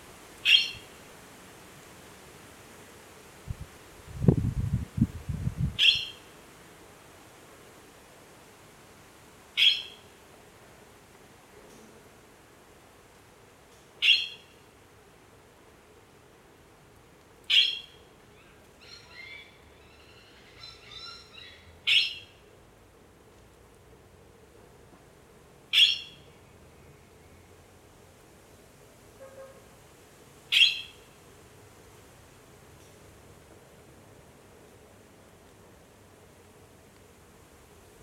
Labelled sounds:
Palawan Peacock-Pheasant (Polyplectron napoleonis)
- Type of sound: call